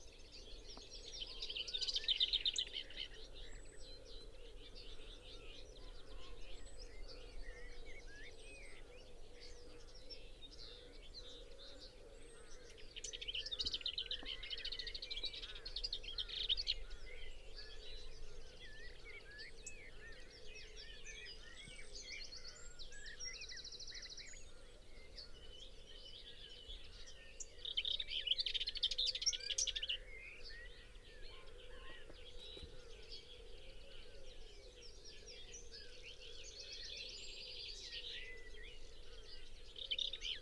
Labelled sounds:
Lesser Whitethroat (Curruca curruca)
- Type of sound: song
- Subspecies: curruca
- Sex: male
- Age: adult
- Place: Ryedale District (near Helperthorpe), North Yorkshire, England, United Kingdom
- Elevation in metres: 80
- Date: 2023-05-11 05:50